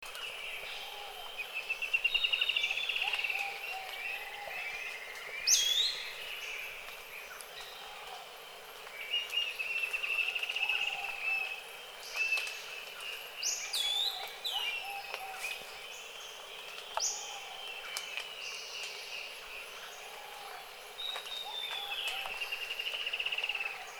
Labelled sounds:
Pygmy Antwren (Myrmotherula brachyura)
- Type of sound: song
- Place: Purus River, Boca do Acre, State of Amazonas, Brazil
- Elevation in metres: 150
- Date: 2017-06-21 06:30
- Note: FCF02171 - Fonoteca Casa da Floresta